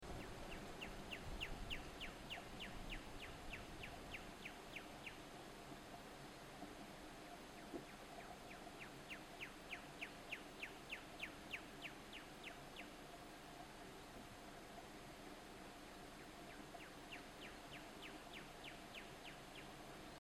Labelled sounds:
Gilbert's Whistler (Pachycephala inornata)
- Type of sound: call
- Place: Brookfield Conservation Park, SA, Australia
- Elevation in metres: 80
- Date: 2015-07-20 14:00